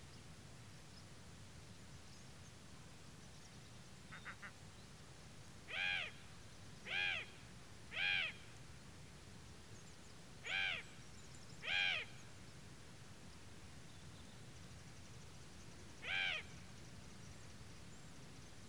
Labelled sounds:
Northern Raven (Corvus corax)
- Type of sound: call